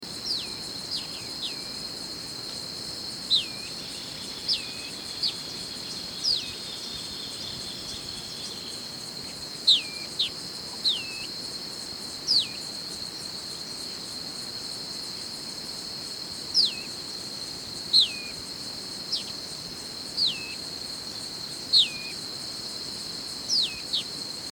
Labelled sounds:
Greenish Elaenia (Myiopagis viridicata)
- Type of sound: song
- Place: Eldorado(2), Misiones, Argentina
- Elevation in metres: 200
- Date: 2008-01-06 06:05